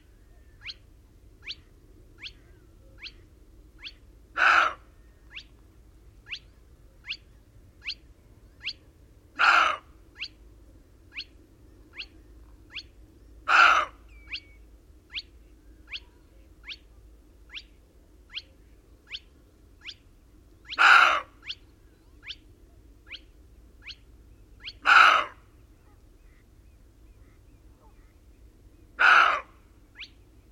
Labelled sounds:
Spotted Crake (Porzana porzana)
- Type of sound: song